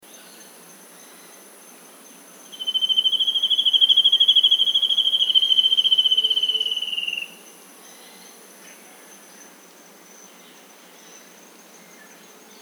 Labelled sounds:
Spot-backed Antshrike (Hypoedaleus guttatus)
- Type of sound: song
- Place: Reserva Ecológica dos Petroleiros, Tinguá, Nova Iguaçu, RJ, Brazil
- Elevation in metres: 100
- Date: 2016-10-09 08:00